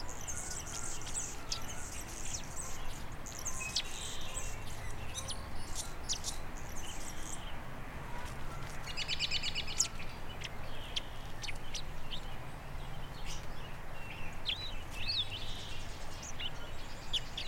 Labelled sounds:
Sooty Fox Sparrow (Passerella unalaschcensis)
- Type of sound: subsong